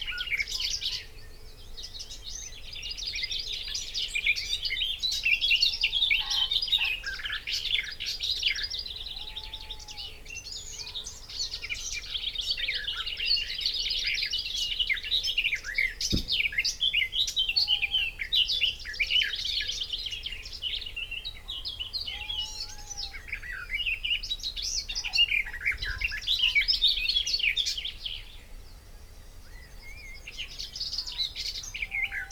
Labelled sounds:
Garden Warbler (Sylvia borin)
- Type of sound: song